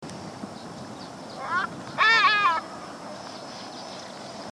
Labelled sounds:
Hadada Ibis (Bostrychia hagedash)
- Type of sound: call
- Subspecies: hagedash
- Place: Benfontijn Gamereserve, Lejweleputswa, Free State, South Africa
- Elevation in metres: 1200
- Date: 2013-01-04